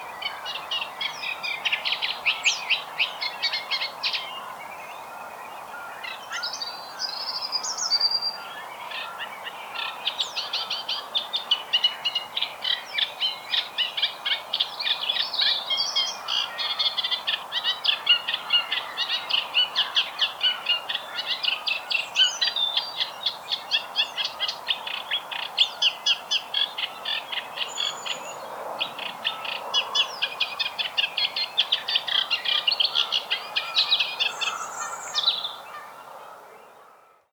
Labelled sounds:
Common Reed Bunting (Emberiza schoeniclus)
- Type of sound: call